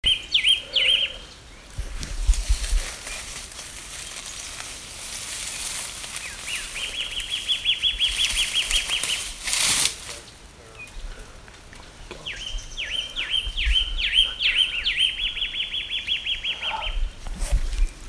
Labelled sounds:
Himalayan Cutia (Cutia nipalensis)
- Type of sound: call
- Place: Doi Pha Hom Pok National Park, Fang, Chiang Mai, Thailand
- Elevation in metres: 1700
- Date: 2019-01-15 15:00